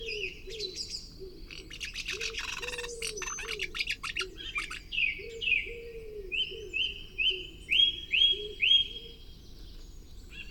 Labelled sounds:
Common House Martin (Delichon urbicum)
- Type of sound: begging call
- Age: juvenile
- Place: Ryedale District (near Helperthorpe), North Yorkshire, England, United Kingdom
- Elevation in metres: 80
- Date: 2007-07-19 04:16
- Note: House martin calls ... not filtered ... parabolic ... recorded around a house martin's nest